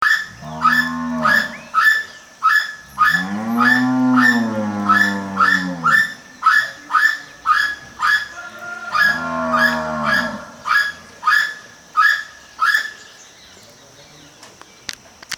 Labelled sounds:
Northern Mealy Amazon (Amazona guatemalae)
- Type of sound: call
- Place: El, Limon, Olancho Department, Honduras
- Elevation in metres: 200
- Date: 2017-02-08 06:30